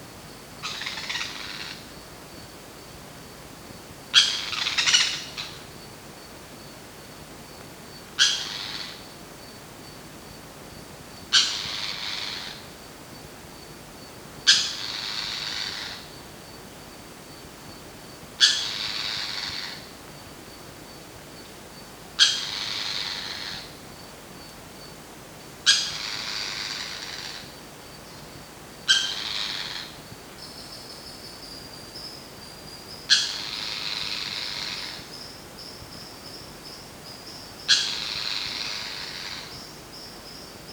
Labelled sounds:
Whitehead's Broadbill (Calyptomena whiteheadi)
- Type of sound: song
- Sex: male
- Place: Mount Kinabalu, Mempening Trail, Sabah, Borneo, Malaysia
- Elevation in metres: 1700
- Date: 1982-11-15 9:15
- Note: Two males singing in tall primary forest on Bukit Ular at 1700m